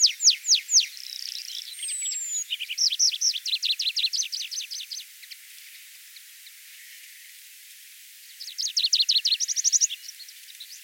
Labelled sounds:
Tree Pipit (Anthus trivialis)
- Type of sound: song